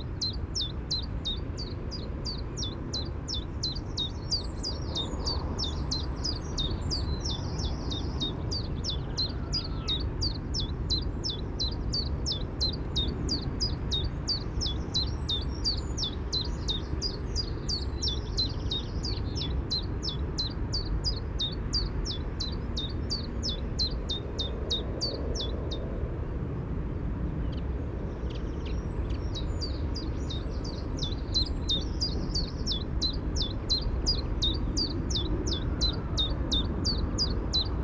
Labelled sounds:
Common Chiffchaff (Phylloscopus collybita)
- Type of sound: song